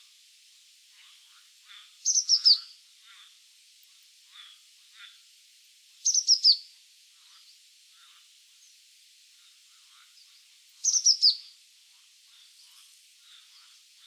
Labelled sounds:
Azure Tit (Cyanistes cyanus)
- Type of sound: call
- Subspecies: flavipectus
- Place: Talasskiy Alatau mountains, South Kazakhstan province, Kazakhstan
- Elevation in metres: 1700
- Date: 2012-04-23 07:30